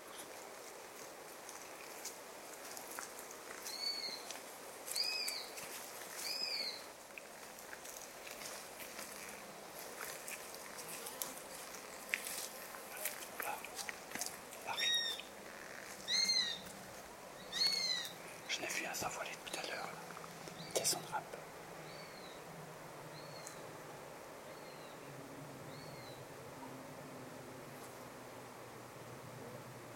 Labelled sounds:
Eurasian Sparrowhawk (Accipiter nisus)
- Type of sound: call